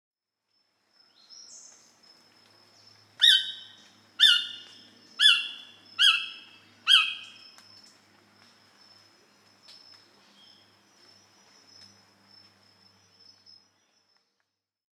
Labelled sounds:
Yellow-spotted Honeyeater (Meliphaga notata)
- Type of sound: song
- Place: Mona Mona, Mareeba Shire, Queensland, Australia
- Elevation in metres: 460
- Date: 2023-02-10 08:00